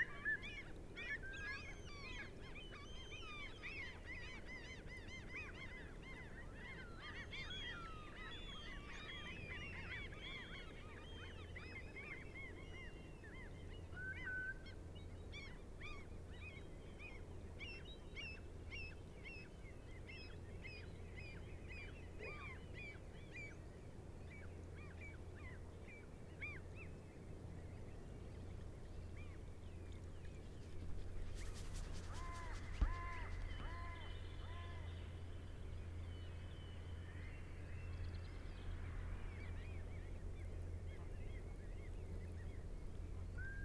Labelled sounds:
Eurasian Curlew (Numenius arquata)